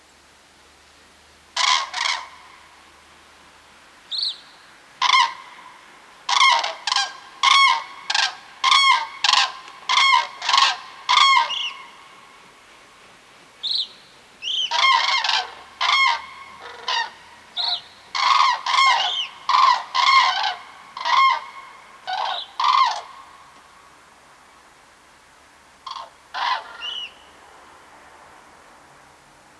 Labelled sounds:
Common Crane (Grus grus)
- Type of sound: nocturnal flight call
- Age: adult, juvenile
- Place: Sauve, Gard, Occitanie, France
- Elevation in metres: 120
- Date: 2022-10-30 23:42